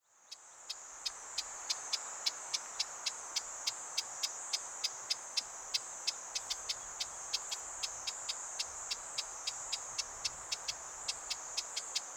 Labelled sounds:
Dalat Bush Warbler (Locustella idonea)
- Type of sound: call
- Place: Road above Da Tien restaurant, Vietnam
- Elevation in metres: 1400
- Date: 2019-12-31 09:30